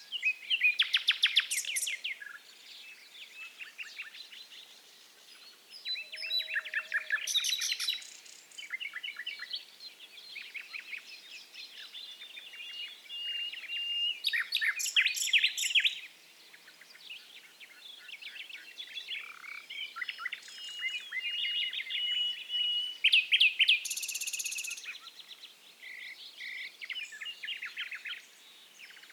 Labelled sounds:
Common Nightingale (Luscinia megarhynchos)
- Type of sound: song